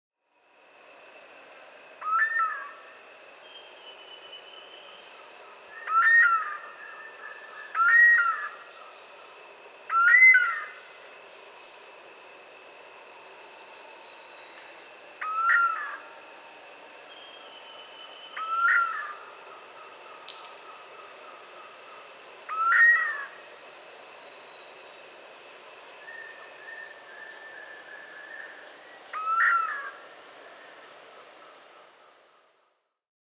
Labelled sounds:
Screaming Piha (Lipaugus vociferans)
- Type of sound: call
- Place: Mozeskreek area, W Suriname, Suriname
- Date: 2012-03-14